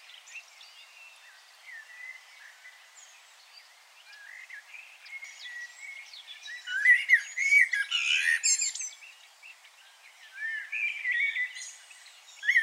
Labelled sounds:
Common Blackbird (Turdus merula)
- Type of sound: song